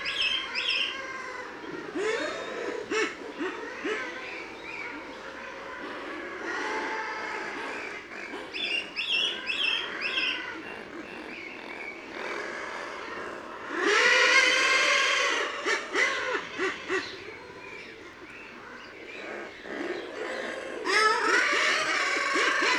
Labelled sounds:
Common Murre (Uria aalge)
- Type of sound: call